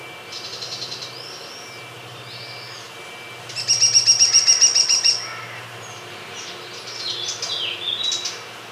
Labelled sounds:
Lesser Spotted Woodpecker (Dryobates minor)
- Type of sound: song
- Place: Montpellier, Hérault, Occitanie, France
- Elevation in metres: 40
- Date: 2023-06-12 08:54